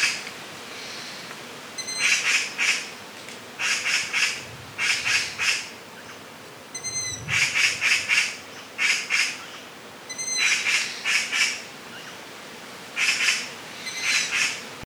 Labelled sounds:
Eurasian Magpie (Pica pica)
- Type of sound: call